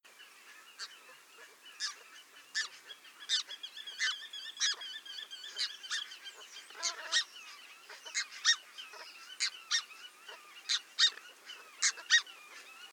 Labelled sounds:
Red-breasted Goose (Branta ruficollis)
- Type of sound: call
- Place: Buren, Ameland, Friesland, Netherlands
- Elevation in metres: 0
- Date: 2021-04-16 11:56